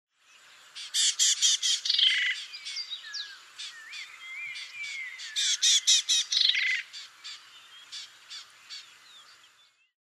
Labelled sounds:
Rattling Cisticola (Cisticola chiniana)
- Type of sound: call
- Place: Cheetah Inn area, Hoedspruit, Limpopo, South Africa
- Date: 2013-02-12 07:00